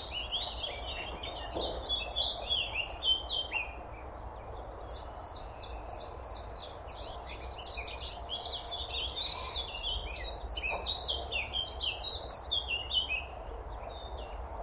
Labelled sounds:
Eurasian Blackcap (Sylvia atricapilla)
- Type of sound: song